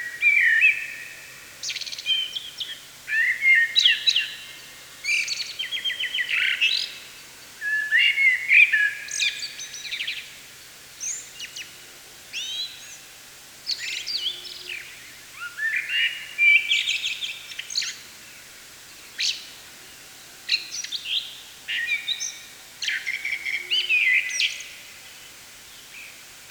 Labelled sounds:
Song Thrush (Turdus philomelos)
- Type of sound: song